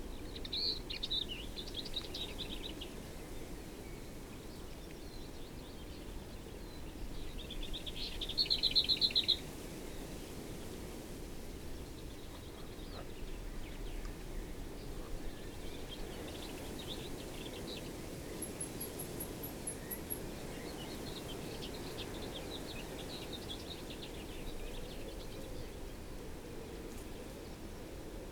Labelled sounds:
Lesser Whitethroat (Curruca curruca)
- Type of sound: song